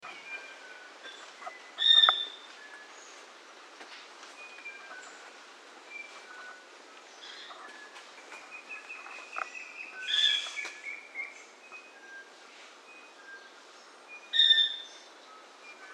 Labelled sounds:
Blue-fronted Parrotlet (Touit dilectissimus)
- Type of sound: call, flight call
- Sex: male
- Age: adult
- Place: Altos del Torreon, Altos de Cerro Azul, Eastern Panama, Panama
- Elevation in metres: 800
- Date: 2021-03-17 13:30
- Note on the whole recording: Initially, response to playback of a single individual (single notes). At 24 secs. takes flight (several rapid notes). Thereafter single flight calls